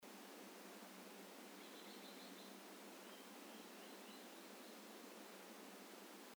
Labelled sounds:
Swallow-tailed Kite (Elanoides forficatus)
- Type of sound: flight call
- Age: adult
- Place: Cerro Pata de Gallo, San Ramón, Provincia de Alajuela, Costa Rica
- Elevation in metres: 1500
- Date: 2020-06-07 10:00